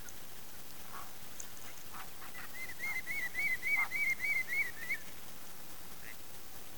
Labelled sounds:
Common Redshank (Tringa totanus)
- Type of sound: song
- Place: Tacumshin Lake (East End), County Wexford, Ireland
- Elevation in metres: 0
- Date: 2024-04-28 05:00